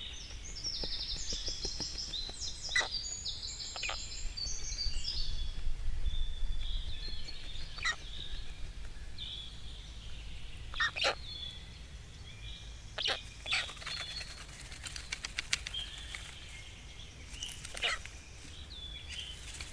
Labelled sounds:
Black Stork (Ciconia nigra)